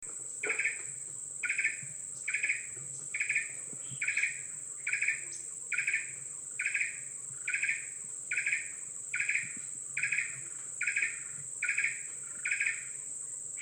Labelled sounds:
Blue-eared Barbet (Psilopogon duvaucelii)
- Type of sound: song
- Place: Klias Forest Reserve, Beaufort, Sabah, Malaysia
- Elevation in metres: 30
- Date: 2014-09-09 10:00